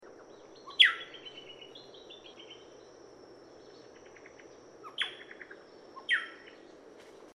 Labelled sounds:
Kadavu Honeyeater (Meliphacator provocator)
- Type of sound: call
- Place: Vunisea - Namara Road, Kadavu, Fiji
- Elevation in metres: 100
- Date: 2012-06-28 11:12
- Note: Same individual as XC 109212. Bird holding on to some vines in lower strata in a patch of secondary forest. Inquisitiveley looking down at me from about 5m distance. Recording equipment: Telinga Pro 7 stereo dat mic, sound devices 702